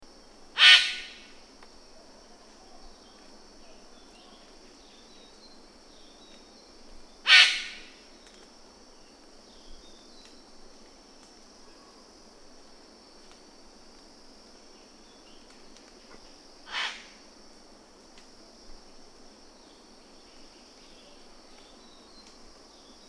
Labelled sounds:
Western Parotia (Parotia sefilata)
- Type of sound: call
- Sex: male
- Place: Arfak Mountain Trek, near Mokwan Village, Irian Jaya Barat, Papua, Indonesia
- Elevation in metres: 1500
- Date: 2013-08-04 15:43
- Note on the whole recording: Same bird as XC163275